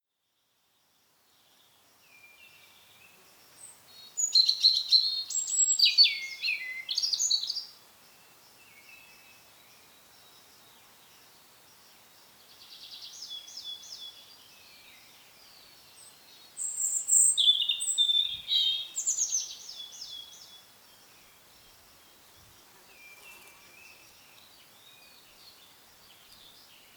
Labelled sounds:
European Robin (Erithacus rubecula)
- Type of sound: song
- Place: San Giacomo, TE, Italy
- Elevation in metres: 1100
- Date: 2017-05-13 10:00